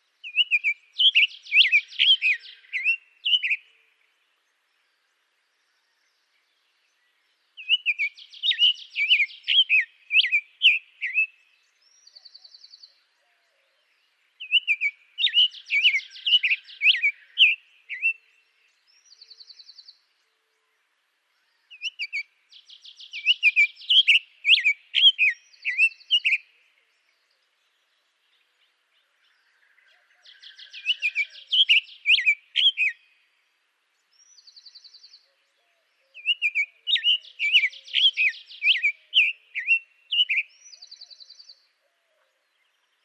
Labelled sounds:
Summer Tanager (Piranga rubra)
- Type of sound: song